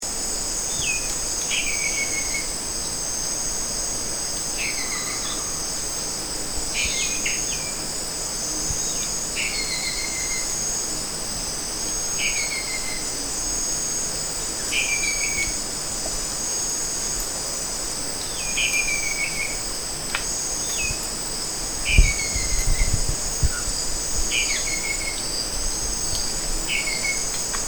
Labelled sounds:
Dwarf Tyrant-Manakin (Tyranneutes stolzmanni)
- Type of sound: call
- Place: Cristalino Jungle Lodge, MT, Brazil
- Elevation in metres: 260
- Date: 2018-08-09 17:00
- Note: One call type of Dwarf Tyrant-Manakin recorded at Francisco Pocinha